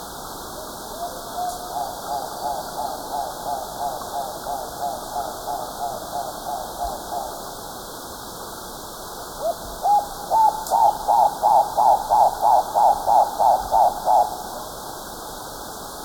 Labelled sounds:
Livingstone's Turaco (Tauraco livingstonii)
- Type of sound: song